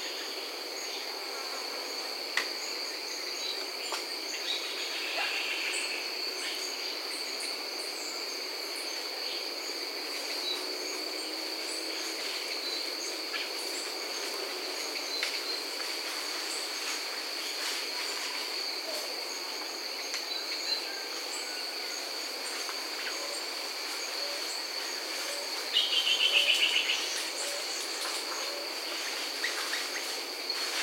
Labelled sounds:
Hispaniolan Woodpecker (Melanerpes striatus)